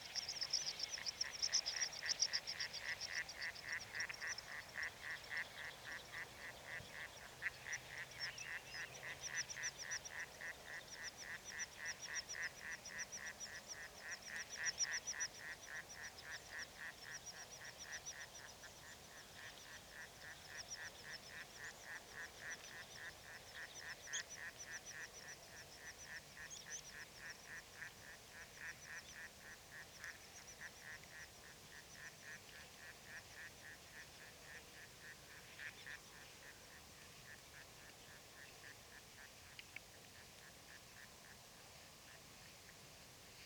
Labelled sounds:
Little Bustard (Tetrax tetrax)
- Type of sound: call, flight call
- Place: Mas Chauvet / ISTRES, France
- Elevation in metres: 30
- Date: 2021-11-21 10:00